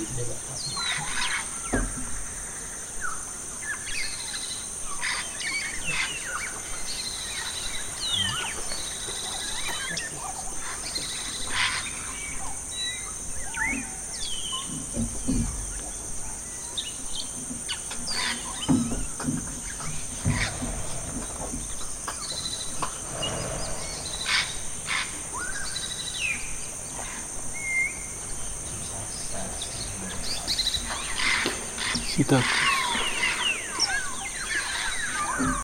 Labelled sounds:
Grey Parrot (Psittacus erithacus)
- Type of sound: song